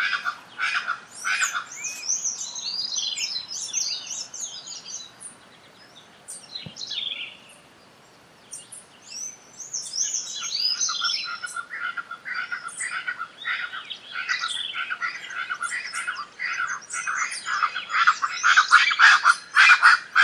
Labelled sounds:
East Brazilian Chachalaca (Ortalis araucuan)
- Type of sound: song